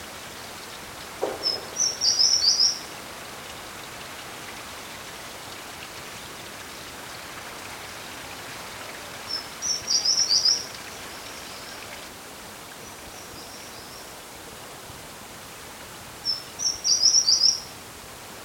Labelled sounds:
Taiwan Cupwing (Pnoepyga formosana)
- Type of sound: song
- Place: Alishan National Forest Recreation Area, Chiayi County, Taiwan Province, Taiwan
- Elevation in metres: 2300
- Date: 1983-04-10 11:00
- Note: One in dense undergrowth, in old conifer forest on slope at 2300m